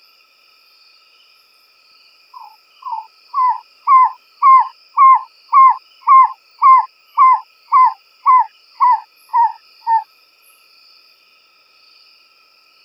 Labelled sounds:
African Barred Owlet (Glaucidium capense)
- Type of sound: song